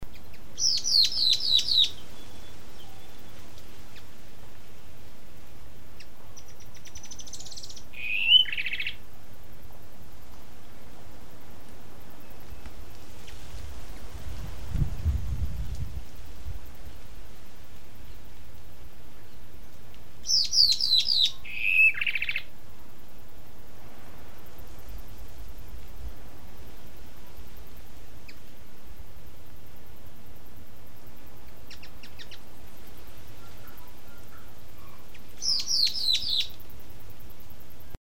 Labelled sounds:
Whitehead (Mohoua albicilla)
- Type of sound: call, song
- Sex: male
- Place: Tiritiri Matangi Island, New Zealand
- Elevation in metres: 40
- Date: 2018-01-19 13:00
- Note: Between calls and song, there are very Twite-like calls resembling very much some similar calls of Yellowhead (Mohous onchrocephala). Most calls differ obviously from calls of Yellowhead